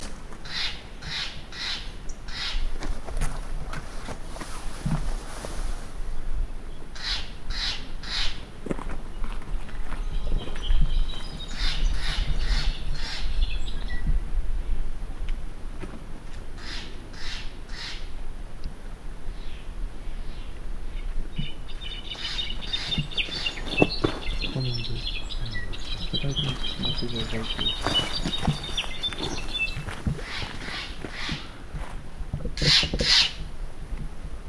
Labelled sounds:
Steller's Jay (Cyanocitta stelleri)
- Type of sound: call
- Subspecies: restricta
- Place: Cañada de León, Santa Catarina Ixtepeji, Oaxaca, Mexico
- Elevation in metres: 2900
- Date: 2022-01-19 08:19